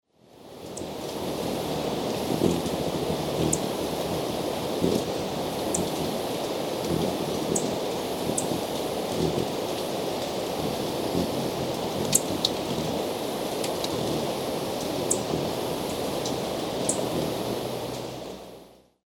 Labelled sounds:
Emerald-bellied Puffleg (Eriocnemis aline)
- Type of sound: call
- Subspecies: aline
- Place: Napo: upper Cordillera de los Huacamayos, Ecuador
- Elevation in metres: 1900
- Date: 2003-10-23